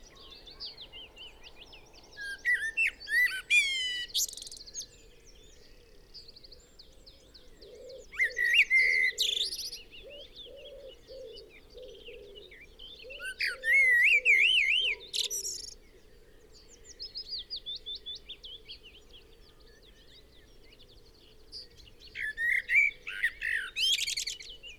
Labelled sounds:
Common Blackbird (Turdus merula)
- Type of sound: song